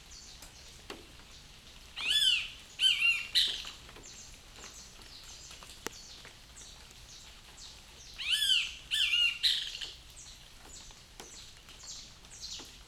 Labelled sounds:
Great Kiskadee (Pitangus sulphuratus)
- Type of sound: song